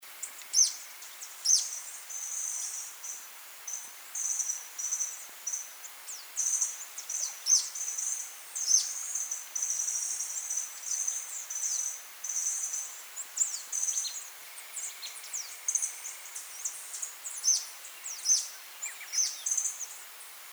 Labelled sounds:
Inca Flycatcher (Leptopogon taczanowskii)
- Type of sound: call
- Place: Camp Runamok, Bosque de Proteccion Alto Mayo, San Martin, Peru
- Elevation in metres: 1800
- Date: 2002-07-03 08:00